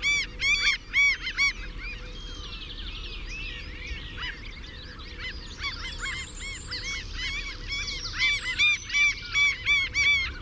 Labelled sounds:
Common Gull (Larus canus)